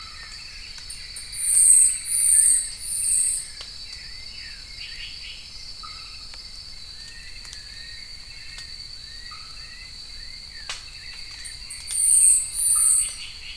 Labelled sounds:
Pectoral Sparrow (Arremon taciturnus)
- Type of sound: song
- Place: Chapada de Araripe, Ceará, Brazil
- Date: 2004-01-30 06:00
- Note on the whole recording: ID certainty 100%. (Archiv. tape 304 side B track 28 seq. A)